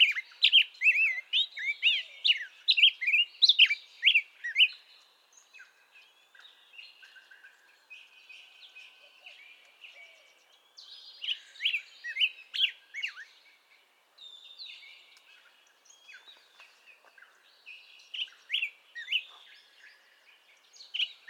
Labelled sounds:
Black-headed Grosbeak (Pheucticus melanocephalus)
- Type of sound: song